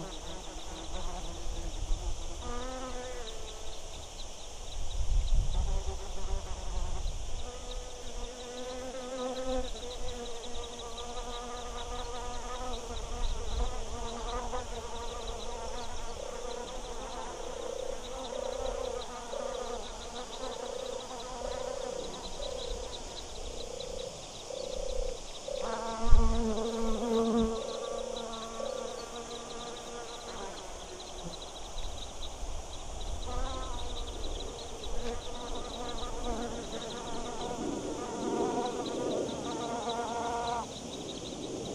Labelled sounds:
Red Crossbill (Loxia curvirostra)